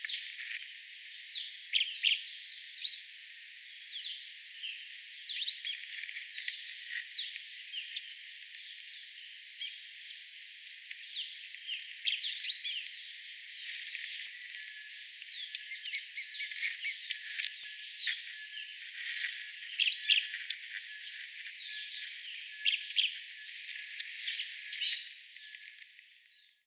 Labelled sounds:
African Blue Flycatcher (Elminia longicauda)